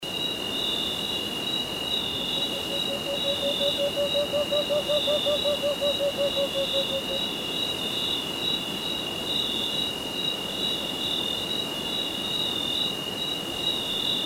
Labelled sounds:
Rufescent Screech Owl (Megascops ingens)
- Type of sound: song
- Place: Zamora-Chinchipe: left bank Río Numpatakaime (C. Plateado trail camp 1), Ecuador
- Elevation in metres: 1620
- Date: 2012-08-20 19:30